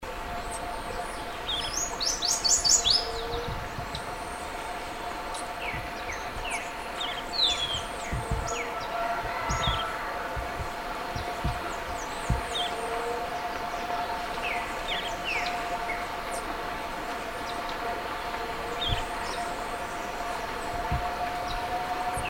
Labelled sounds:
Dusky-headed Brushfinch (Atlapetes fuscoolivaceus)
- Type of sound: call
- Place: PNN Cueva de los Guácharos, Acevedo, Huila, Colombia
- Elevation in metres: 2000
- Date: 2013-11-02 06:30